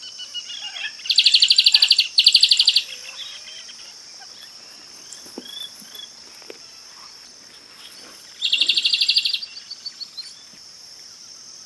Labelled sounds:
Unicolored Blackbird (Agelasticus cyanopus)
- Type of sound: song
- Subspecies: cyanopus
- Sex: male
- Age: adult
- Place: Palmeiras de Goiás, Palmeiras de Goiás, Goiás, Brazil
- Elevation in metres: 600
- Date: 2021-10-18 7:59